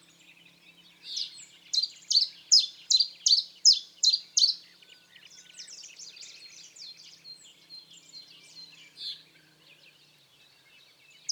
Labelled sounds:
Common Chiffchaff (Phylloscopus collybita)
- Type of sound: song